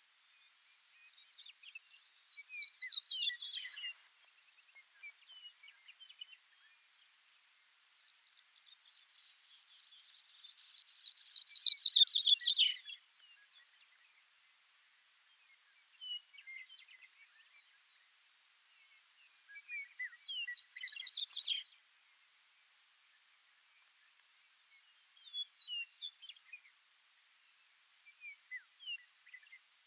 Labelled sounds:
Sprague's Pipit (Anthus spragueii)
- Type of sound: flight song